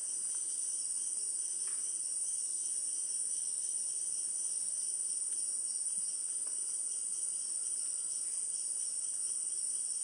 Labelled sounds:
Brazilian Tinamou (Crypturellus strigulosus)
- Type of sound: song